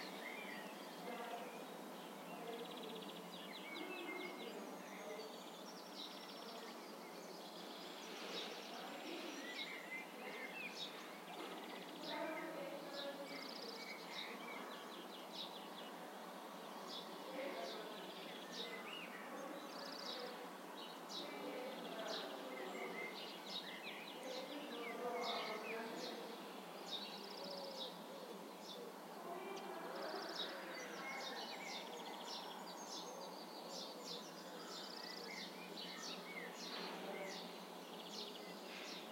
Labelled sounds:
Eurasian Collared Dove (Streptopelia decaocto)